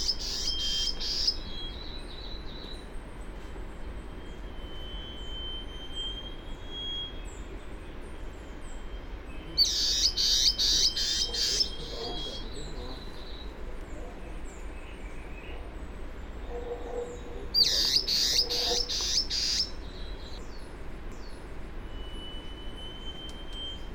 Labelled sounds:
Rufous-tailed Antbird (Drymophila genei)
- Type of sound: song